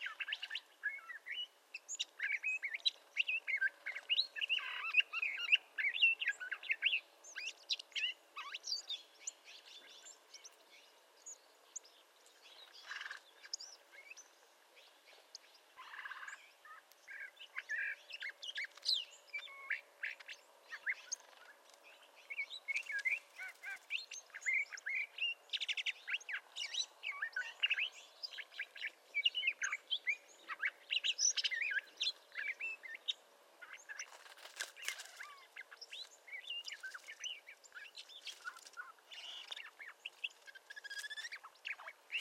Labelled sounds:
Curve-billed Thrasher (Toxostoma curvirostre)